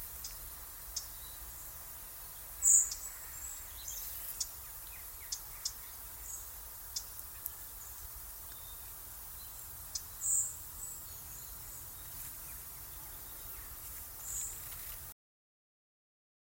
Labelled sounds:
Eurasian Blackcap (Sylvia atricapilla)
- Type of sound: call
- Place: Genneper Parken, Eindhoven, Noord-Brabant, Netherlands
- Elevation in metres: 20
- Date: 2020-09-11 10:41